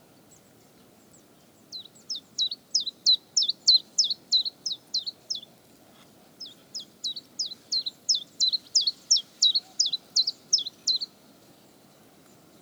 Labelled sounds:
Common Chiffchaff (Phylloscopus collybita)
- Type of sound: song
- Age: adult
- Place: Baix Ebre (near Riumar), Tarragona, Catalunya, Spain
- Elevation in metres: 0
- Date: 2024-02-18 11:00